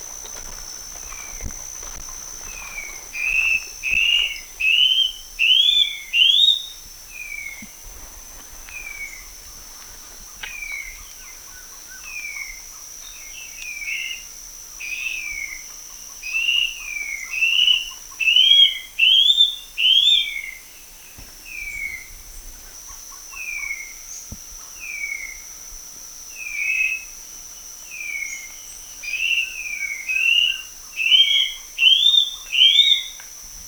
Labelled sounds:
Zimmer's Flatbill (Tolmomyias assimilis)
- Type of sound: song